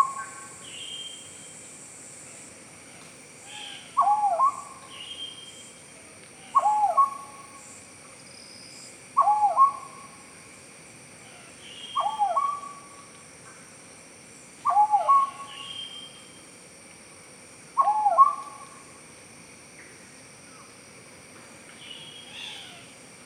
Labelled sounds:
New Guinea Friarbird (Philemon novaeguineae)
- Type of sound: song